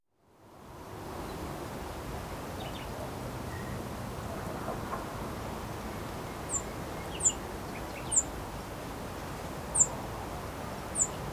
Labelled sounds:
Cirl Bunting (Emberiza cirlus)
- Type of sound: call, song
- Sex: male
- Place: Le Crès, France
- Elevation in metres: 40
- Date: 2020-04-14 17:00